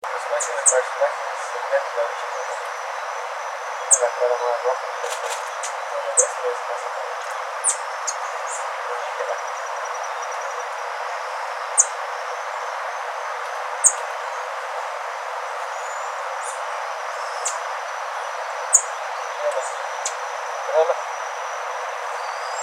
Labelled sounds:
Flame-faced Tanager (Tangara parzudakii)
- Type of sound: call
- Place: Distrito Metropolitano de Quito, Pichincha, Ecuador
- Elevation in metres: 1900
- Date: 2014-07-08 09:30